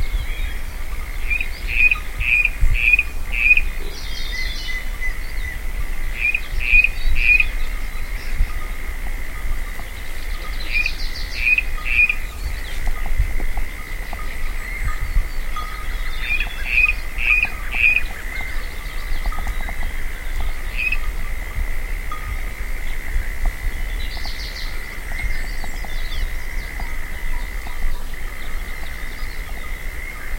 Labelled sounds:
Sichuan Bush Warbler (Locustella chengi)
- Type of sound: song